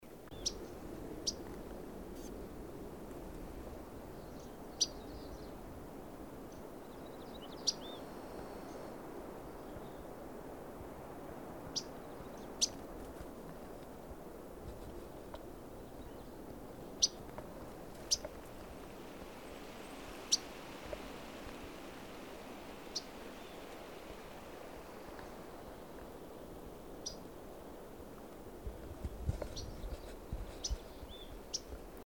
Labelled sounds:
Audubon's Warbler (Setophaga auduboni)
- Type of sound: call
- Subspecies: auduboni
- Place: Mexico Observatorio area, Sierra San Pedro Martir, Baja California, Mexico
- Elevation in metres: 2500
- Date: 2001-06-15